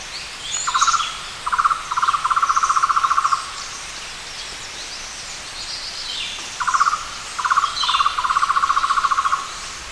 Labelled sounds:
Flame-fronted Barbet (Psilopogon armillaris)
- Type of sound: song
- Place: Gunung Halimun NP, West Java, Indonesia
- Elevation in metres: 1300
- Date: 2014-09-28 10:00